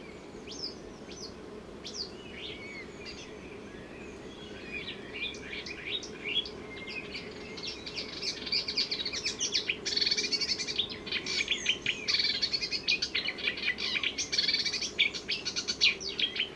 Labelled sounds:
Marsh Warbler (Acrocephalus palustris)
- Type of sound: song